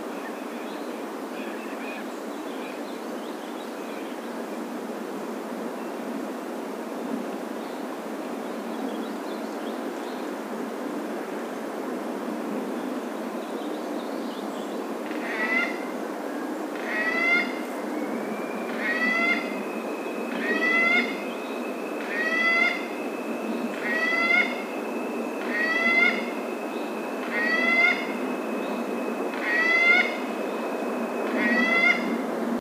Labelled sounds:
Black-billed Mountain Toucan (Andigena nigrirostris)
- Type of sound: song